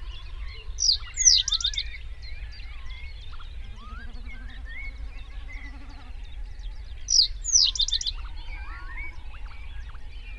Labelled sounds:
Common Reed Bunting (Emberiza schoeniclus)
- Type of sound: song